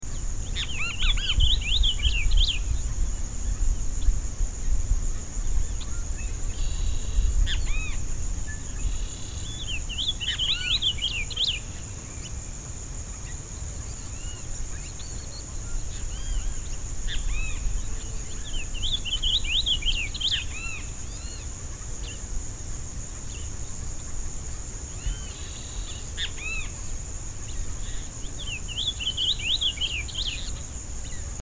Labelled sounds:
Grey-crowned Yellowthroat (Geothlypis poliocephala)
- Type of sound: song
- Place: Minatitlan, refineria de SAnta Alejandrina, Veracruz, Mexico
- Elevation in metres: 40
- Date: 2013-05-29 09:00